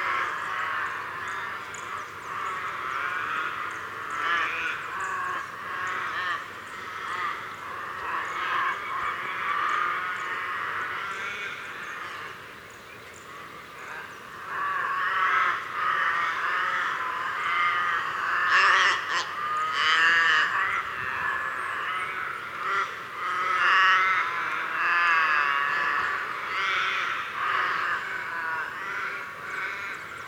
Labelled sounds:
Forest Raven (Corvus tasmanicus)
- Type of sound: call